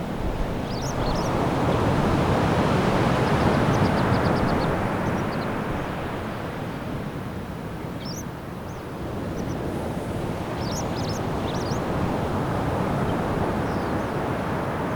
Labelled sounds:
White Wagtail (Motacilla alba)